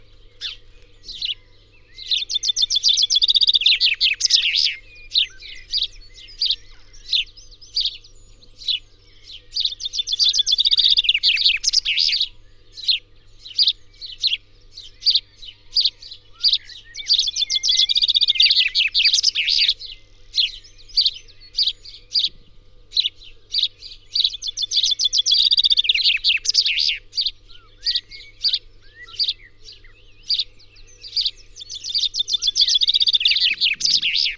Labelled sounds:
Common Chaffinch (Fringilla coelebs)
- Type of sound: song
- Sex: male
- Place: Ryedale District (near Helperthorpe), North Yorkshire, England, United Kingdom
- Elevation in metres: 80
- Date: 2009-05-23 04:48
- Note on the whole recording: Chaffinch song ... not filtered ... parabolic ... background noise from electrical junction box